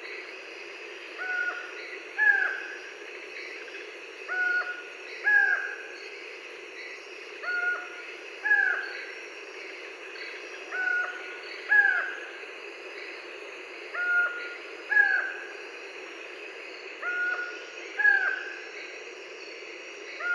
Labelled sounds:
Lined Forest Falcon (Micrastur gilvicollis)
- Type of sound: song